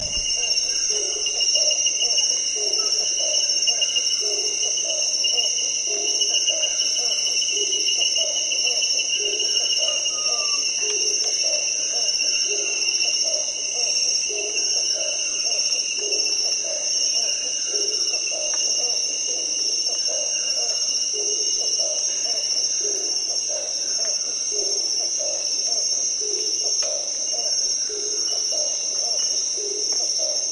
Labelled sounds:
Nkulengu Rail (Himantornis haematopus)
- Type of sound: song
- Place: Parc National de la Forêt de Taï, Ivory Coast
- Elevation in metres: 130
- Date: 2018-04-16 05:30
- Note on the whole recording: Song answering an other one, from another bird, given 2 minutes before